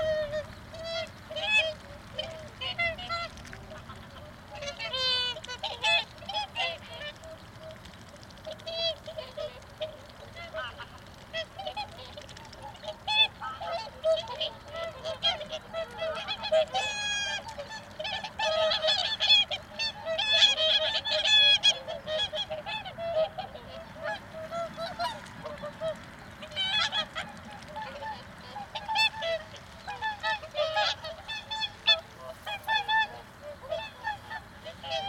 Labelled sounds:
Whooper Swan (Cygnus cygnus)